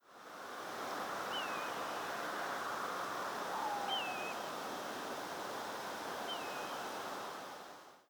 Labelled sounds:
Grey Plover (Pluvialis squatarola)
- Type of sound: nocturnal flight call
- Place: Tarnos, Landes, Nouvelle-Aquitaine, France
- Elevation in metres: 40
- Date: 2022-09-22 03:33